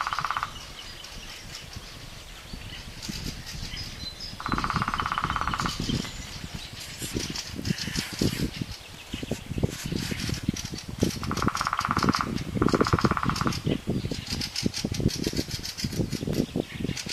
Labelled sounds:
Lesser Spotted Woodpecker (Dryobates minor)
- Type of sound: drumming